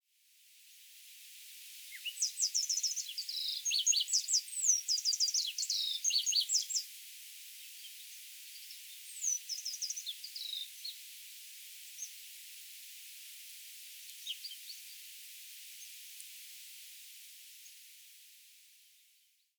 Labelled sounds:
Shiny Cowbird (Molothrus bonariensis)
- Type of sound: song
- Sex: male
- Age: adult
- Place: Lampa, Chacabuco, Región Metropolitana, Chile
- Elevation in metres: 480
- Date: 2021-09-26 09:30
- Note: MS Mic 150º 96kHZ / 24bits ZOOM0002 - Mirlo Macho.WAV